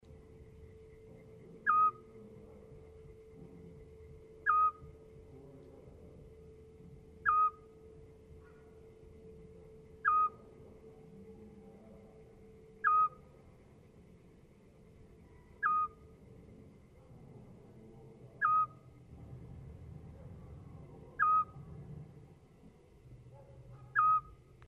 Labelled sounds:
Eurasian Scops Owl (Otus scops)
- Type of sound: song
- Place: Lajatico, Provincia di Pisa, Toscana, Italy
- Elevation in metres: 220
- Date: 2015-06-10 22:00